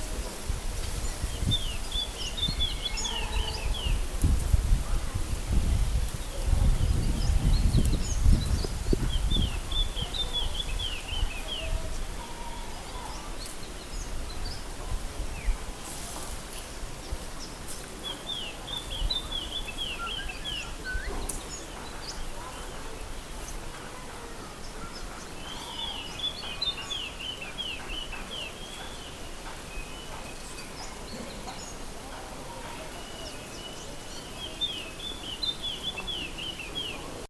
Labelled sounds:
Flame-breasted Sunbird (Cinnyris solaris)
- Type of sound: song